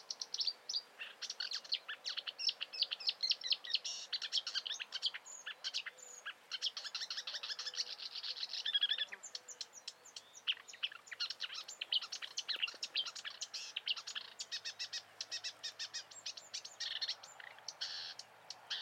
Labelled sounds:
Marsh Warbler (Acrocephalus palustris)
- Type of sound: song